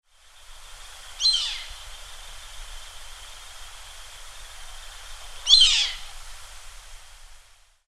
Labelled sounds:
Yellow-headed Caracara (Milvago chimachima)
- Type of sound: call
- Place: Yacutinga Lodge, Andresito, Misiones, Argentina
- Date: 2005-08-15